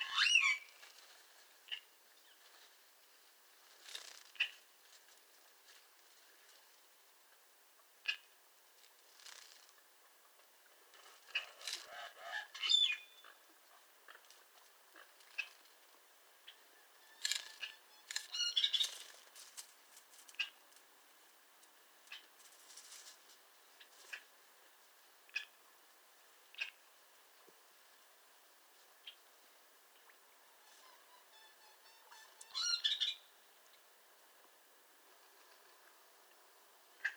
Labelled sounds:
Great-tailed Grackle (Quiscalus mexicanus)